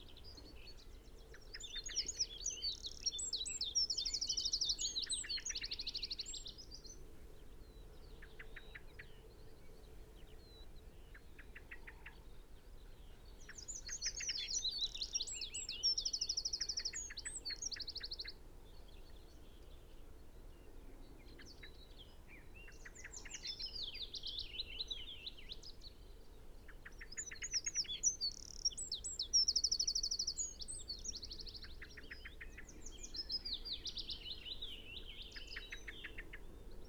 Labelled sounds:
Willow Warbler (Phylloscopus trochilus)
- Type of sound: song